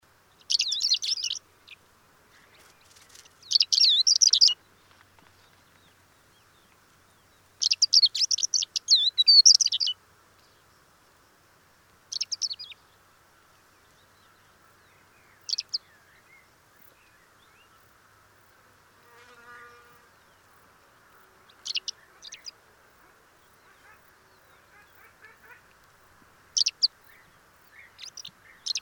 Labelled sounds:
Greater Short-toed Lark (Calandrella brachydactyla)
- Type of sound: song
- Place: Timoneda d'Alfés, Segrià, Catalunya, Spain
- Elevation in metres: 190
- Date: 2019-07-12 10:40
- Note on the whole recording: singing on ground